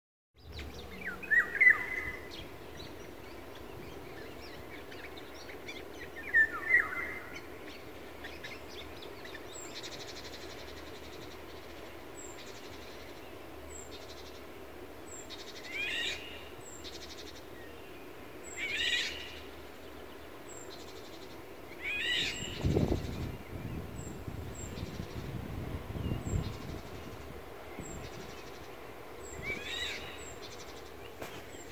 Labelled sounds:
Eurasian Golden Oriole (Oriolus oriolus)
- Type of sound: call, song
- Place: Skövde Billingehus (near Skövde), Skövde Municipality, Västra Götalands län, Sweden
- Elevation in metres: 280
- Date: 2021-06-08 05:30